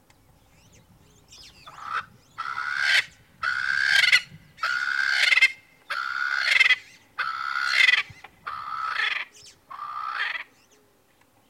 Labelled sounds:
Yellow-necked Spurfowl (Pternistis leucoscepus)
- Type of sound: song
- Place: Babati, Manyara Region, Tanzania
- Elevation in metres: 1000
- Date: 2018-06-13 15:30